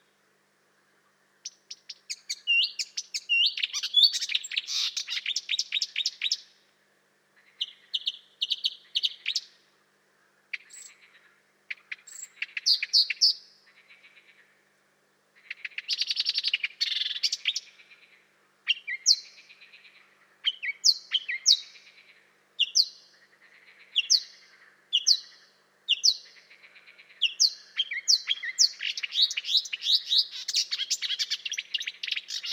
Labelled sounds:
Marsh Warbler (Acrocephalus palustris)
- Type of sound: song